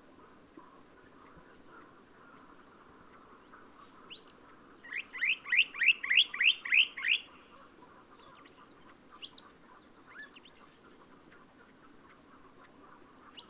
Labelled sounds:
Eastern Rock Nuthatch (Sitta tephronota)
- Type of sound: song